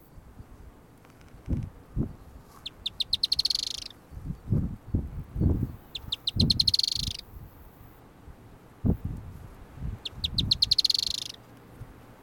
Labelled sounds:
Firewood-gatherer (Anumbius annumbi)
- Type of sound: song